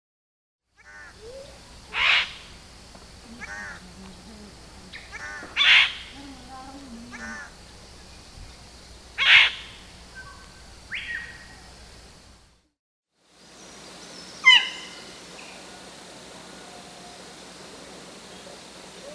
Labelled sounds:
Lawes's Parotia (Parotia lawesii)
- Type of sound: call, song
- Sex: male, uncertain
- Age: adult
- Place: Tari village, Southern Highlands, Papua New Guinea
- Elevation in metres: 1700
- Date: 1993-10-05 07:35
- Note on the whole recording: I am not sure if cut 2 represents the female or is an alternate call of the male. A female was present although I focused recording on the male